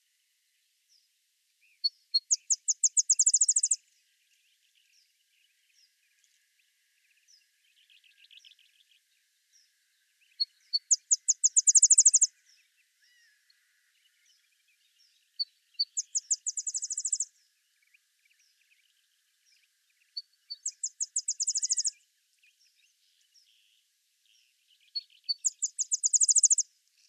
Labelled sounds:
Rufous-winged Sparrow (Peucaea carpalis)
- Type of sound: song